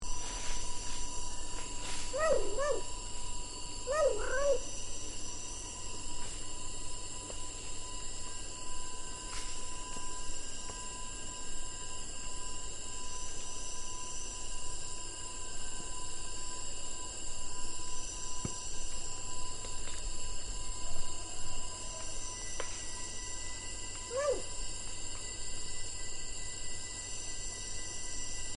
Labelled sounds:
Crested Owl (Lophostrix cristata)
- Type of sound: call
- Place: Cristalino Jungle Lodge, MT, Brazil
- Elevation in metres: 260
- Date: 2011-09-18 18:00
- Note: Whimpery sounds from an adult. Near the lodge grounds at dusk